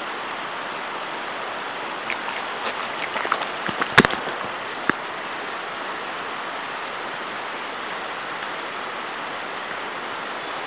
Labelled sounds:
Choco Vireo (Vireo masteri)
- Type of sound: song